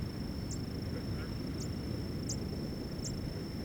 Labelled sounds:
American Redstart (Setophaga ruticilla)
- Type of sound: flight call
- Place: Westport, Bristol, Massachusetts, United States
- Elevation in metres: 0
- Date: 2013-09-05 07:30